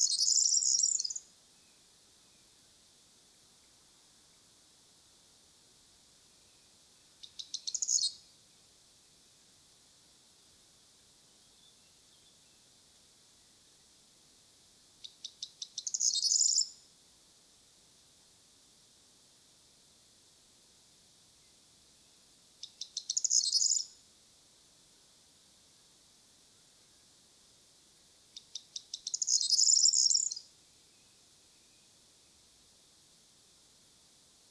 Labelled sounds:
Corn Bunting (Emberiza calandra)
- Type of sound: song